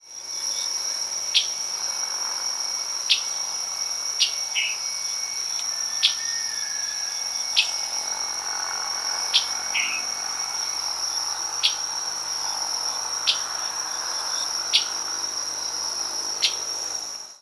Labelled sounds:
Scarlet Tanager (Piranga olivacea)
- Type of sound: call
- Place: Arutam community, Ecuador
- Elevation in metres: 950
- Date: 2015-02-11 18:00
- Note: Many thanks to Dan Lane for the identification! In an open area (gardens). Same bird as XC216609 Sennheiser ME66 + K6 + FEL 3.5 MX + Sony PCM-M10; low-cut filter (1 500 Hz, 6 dB), fade in/out with Audacity